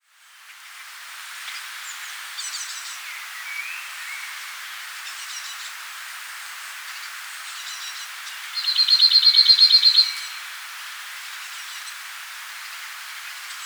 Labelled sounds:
Great Tit (Parus major)
- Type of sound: song
- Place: Ioannina (near Chionades), Epirus, Decentralized Administration of Epirus and Western Macedonia, Greece
- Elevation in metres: 1100
- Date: 2016-06-07 16:00
- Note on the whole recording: Since I haven't seen the bird I am not definetely sure. Any help is much appreciated!